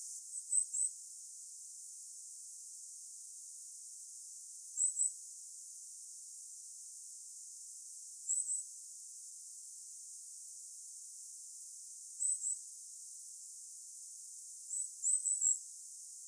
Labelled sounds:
Goldcrest (Regulus regulus)
- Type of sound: call
- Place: Siebentischwald, Augsburg, Bavarian Swabia, Bavaria(katta 1), Germany
- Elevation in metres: 500
- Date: 2016-02-13 09:00